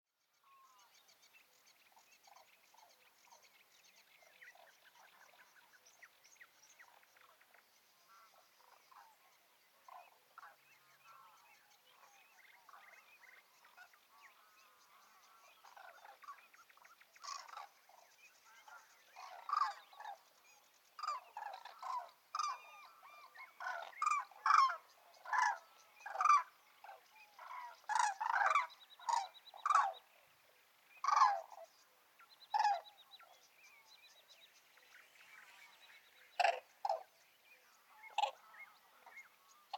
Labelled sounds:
Common Crane (Grus grus)
- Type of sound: flight call
- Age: adult
- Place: Skåraviken, Nyköping Municipality, Södermanlands län, Sweden
- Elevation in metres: 20
- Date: 2022-06-07